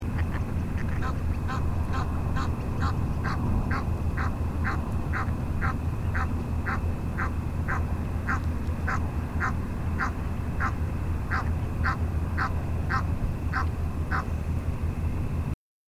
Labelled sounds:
Egyptian Goose (Alopochen aegyptiaca)
- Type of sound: call
- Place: Hirtzfelden, Haut-Rhin, France
- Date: 2010-08-12